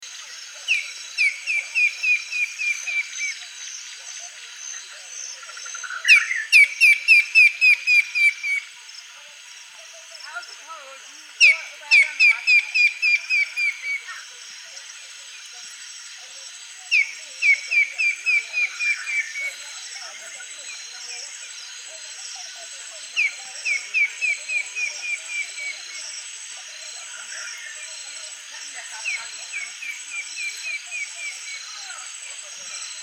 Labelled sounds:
Blue-breasted Kingfisher (Halcyon malimbica)
- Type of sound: song
- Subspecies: forbesi
- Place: Kakum NP (Akwaaba), Ghana
- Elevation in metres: 120
- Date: 2016-04-07